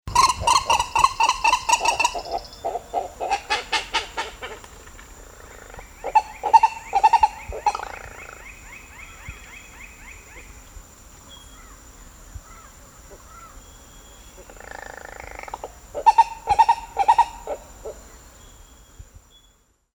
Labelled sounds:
Green Ibis (Mesembrinibis cayennensis)
- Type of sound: song
- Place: Estancia Caparu, Santa Cruz, Bolivia
- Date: 2006-02-21